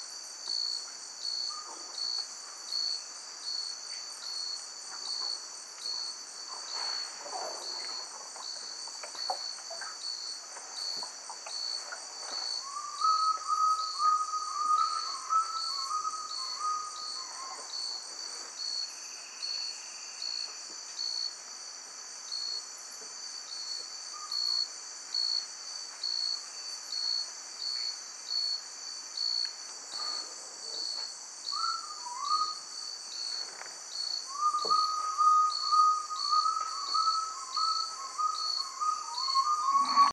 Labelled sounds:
Oriental Bay Owl (Phodilus badius)
- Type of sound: song